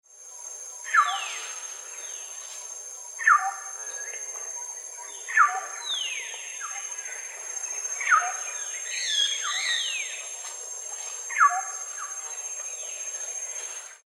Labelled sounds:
Mountain Oriole (Oriolus percivali)
- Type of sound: call, song
- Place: Mubwindi trail, Ruhija, Bwindi Impenetrable Forest, Uganda
- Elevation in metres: 2200
- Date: 2015-02-27 12:15
- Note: Two individuals vocalizing. Habitat: primary montane forest